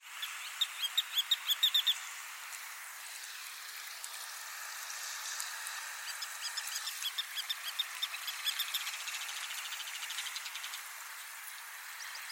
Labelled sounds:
Ruddy Turnstone (Arenaria interpres)
- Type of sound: interactive calling
- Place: Praia do Forte do Cão, Caminha, Viana do Castelo, Portugal
- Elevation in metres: 0
- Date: 2021-08-31 12:37